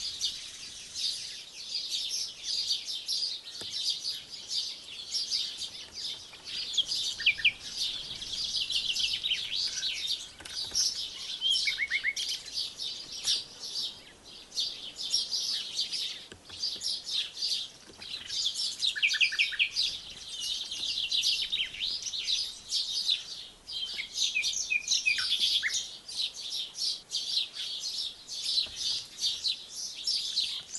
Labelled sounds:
House Sparrow (Passer domesticus)